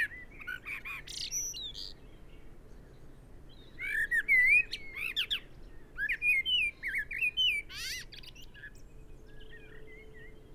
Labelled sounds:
Common Blackbird (Turdus merula)
- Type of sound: song